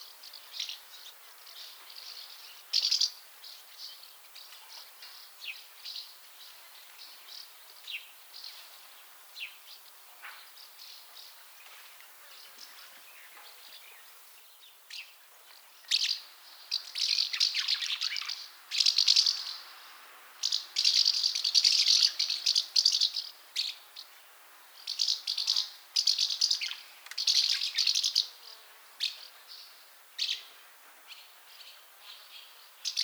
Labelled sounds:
Common House Martin (Delichon urbicum)